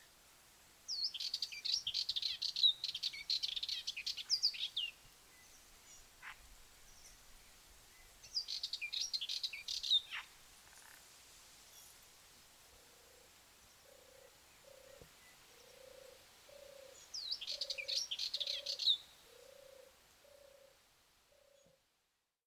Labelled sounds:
Sardinian Warbler (Curruca melanocephala)
- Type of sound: song